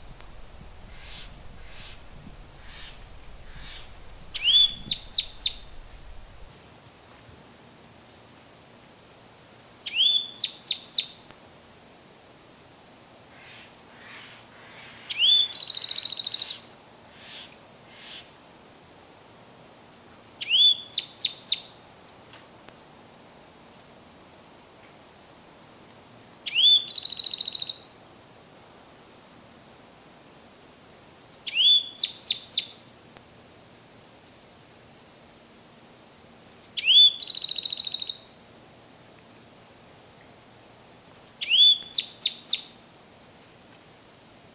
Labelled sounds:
Collared Towhee (Pipilo ocai)
- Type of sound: song